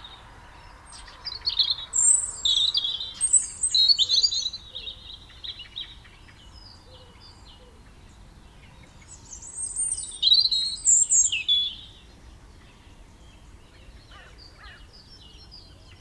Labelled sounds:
European Robin (Erithacus rubecula)
- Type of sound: song